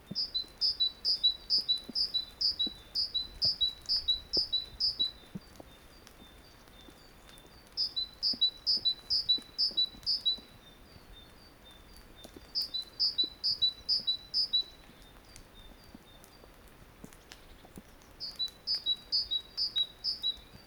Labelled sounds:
Great Tit (Parus major)
- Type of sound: song
- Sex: male
- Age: adult
- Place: Arrondissement de Gap (near Chorges), Hautes-Alpes, Provence-Alpes-Côte d'Azur, France
- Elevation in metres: 1000
- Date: 2023-03-08 09:30
- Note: Chant rapide. Bruit de la pluie